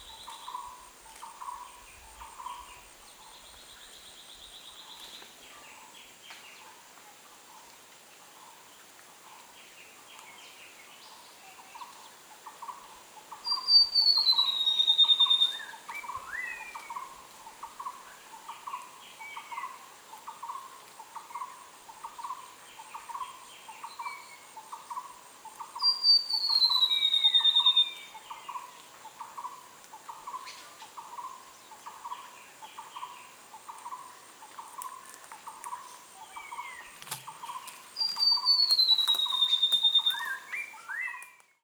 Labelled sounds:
Grey-throated Babbler (Stachyris nigriceps)
- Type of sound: song